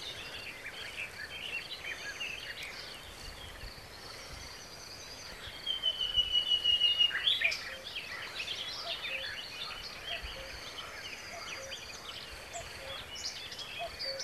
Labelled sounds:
Common Nightingale (Luscinia megarhynchos)
- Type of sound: song